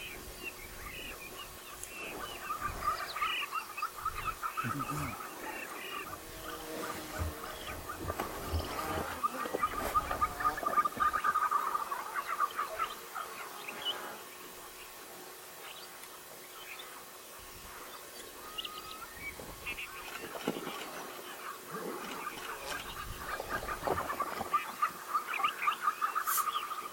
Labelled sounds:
Tibetan Snowcock (Tetraogallus tibetanus)